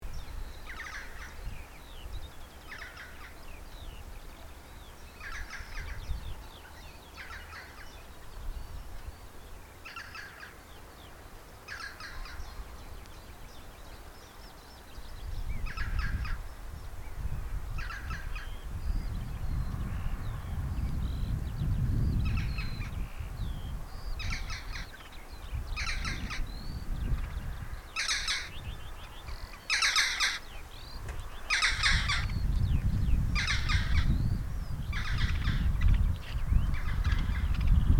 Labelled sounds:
Eurasian Jay (Garrulus glandarius)
- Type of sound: call, flight call
- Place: Gmina Miechów (near Podmiejska Wola), miechowski, małopolskie, Poland
- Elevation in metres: 320
- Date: 2015-04-17 06:30